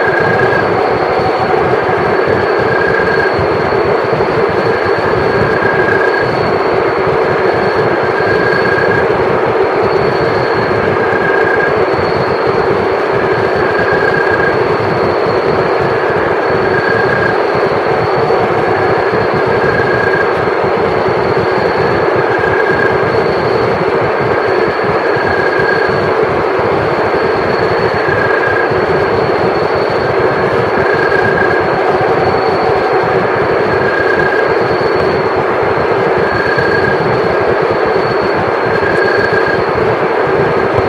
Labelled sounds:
Middle American Screech Owl (Megascops guatemalae)
- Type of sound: song